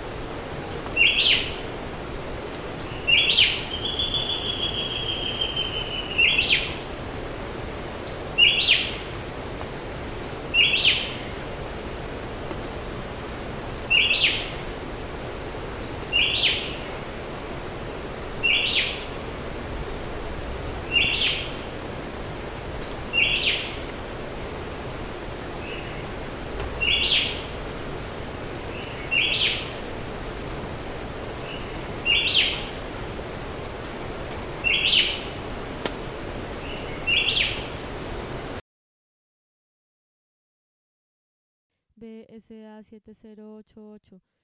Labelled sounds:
Grey-breasted Wood Wren (Henicorhina leucophrys)